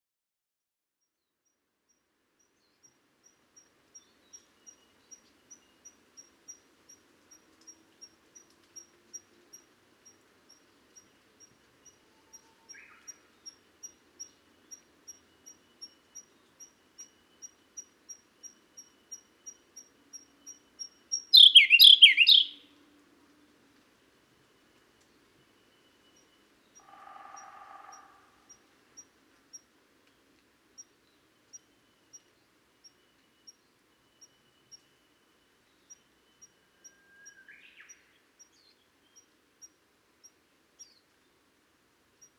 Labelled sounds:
Siberian Blue Robin (Larvivora cyane)
- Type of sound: song
- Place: Karuizawa forest, Nagano Prefecture, Japan
- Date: 2015-05-17 16:30